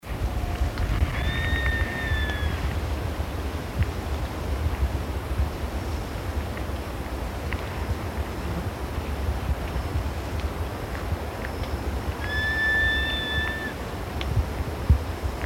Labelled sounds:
Solitary Eagle (Buteogallus solitarius)
- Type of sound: call
- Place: Zamora-Chinchipe: left bank Río Numpatakaime (C. Plateado trail camp 1), Ecuador
- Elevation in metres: 1620
- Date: 2012-08-19 11:00